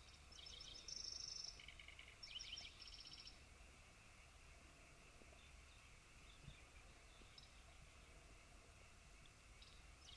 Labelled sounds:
Swinhoe's Rail (Coturnicops exquisitus)
- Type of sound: song